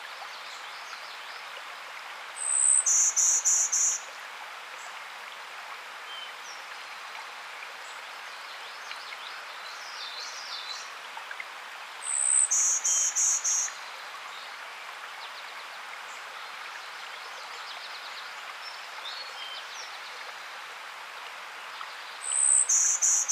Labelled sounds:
Golden-winged Warbler (Vermivora chrysoptera)
- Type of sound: song
- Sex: male
- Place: Hampton Creek Cove SNA, Carter County, Tennessee, United States
- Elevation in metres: 950
- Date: 2018-06-10 09:30
- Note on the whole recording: Slightly amplified, high-pass filter. Singing male in deciduous saplings near forest edge and stream. Bird was about 20 feet high and about 30 feet from recordist